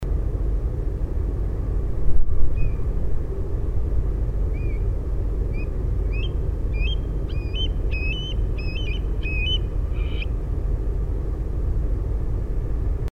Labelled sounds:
Eurasian Stone-curlew (Burhinus oedicnemus)
- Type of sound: nocturnal flight call
- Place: Devesa de L'Albufera, Valencia, Spain
- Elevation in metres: 0
- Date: 2021-02-15 22:00
- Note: NFC Project